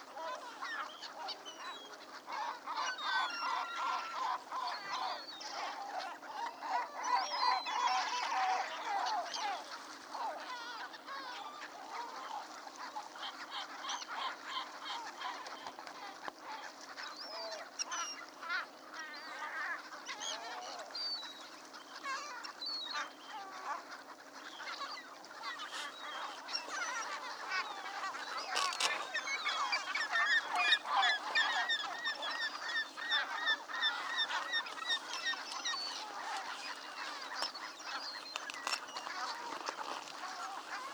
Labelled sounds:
Glaucous Gull (Larus hyperboreus)
- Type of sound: alarm call, flight call, song
- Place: Blönduós, Northwestern Region, Iceland
- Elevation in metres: 0
- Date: 2018-07-25 10:00
- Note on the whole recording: Sound trap in a mixed flock of Gulls